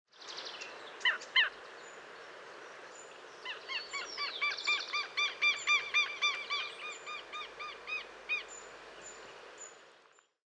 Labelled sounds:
Southern Lapwing (Vanellus chilensis)
- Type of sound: call
- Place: Potreros de Yala, Jujuy, Argentina
- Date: 2013-10-19 08:00